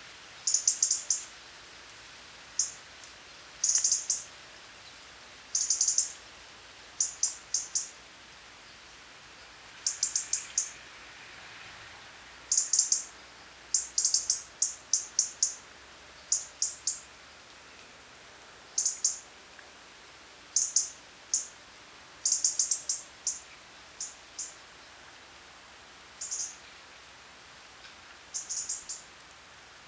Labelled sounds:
European Robin (Erithacus rubecula)
- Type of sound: call